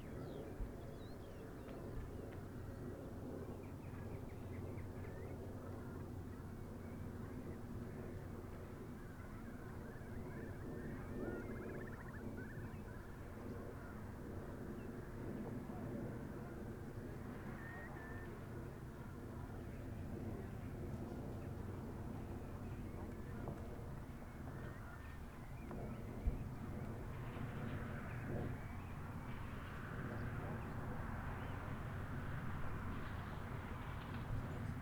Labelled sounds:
Brant Goose (Branta bernicla)